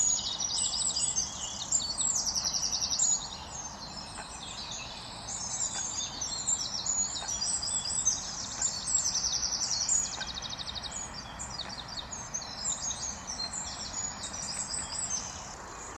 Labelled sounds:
Eurasian Wren (Troglodytes troglodytes)
- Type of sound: song